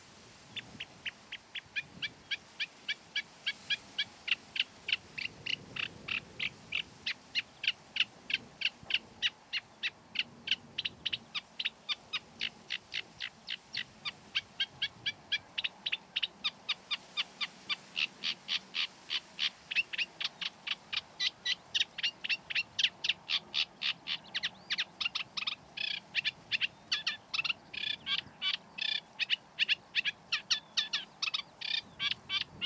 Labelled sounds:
Eurasian Reed Warbler (Acrocephalus scirpaceus)
- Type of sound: song
- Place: Castle Point District, Essex, England, United Kingdom
- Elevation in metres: 0
- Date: 2018-05-27 11:30
- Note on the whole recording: Many thanks to Ulf Elman for confirmation of ID